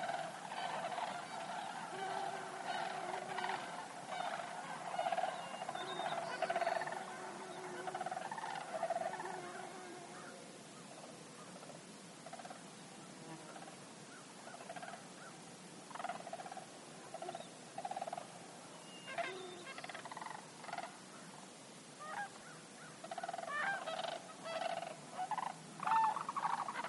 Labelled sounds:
Sandhill Crane (Antigone canadensis)
- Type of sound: call